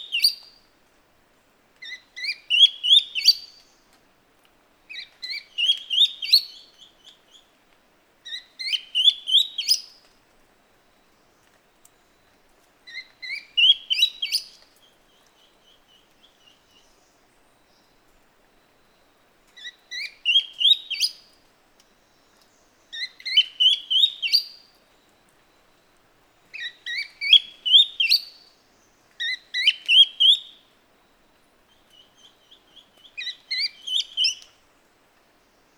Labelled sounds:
Grey-throated Leaftosser (Sclerurus albigularis)